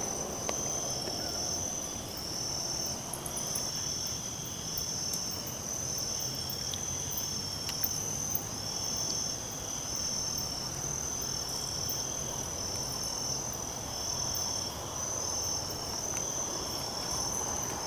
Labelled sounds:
Black-banded Owl (Strix huhula)
- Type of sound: song